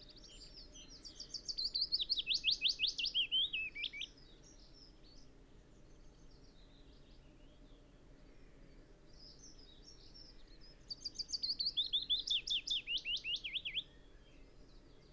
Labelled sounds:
Willow Warbler (Phylloscopus trochilus)
- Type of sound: song